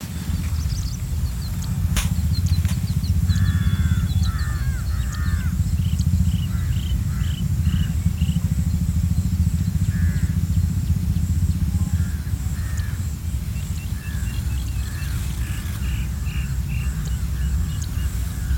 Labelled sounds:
Zitting Cisticola (Cisticola juncidis)
- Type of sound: call, flight call
- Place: Chennai, Kanchipuram, Tamil Nadu, India
- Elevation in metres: 0
- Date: 2019-09-22 09:00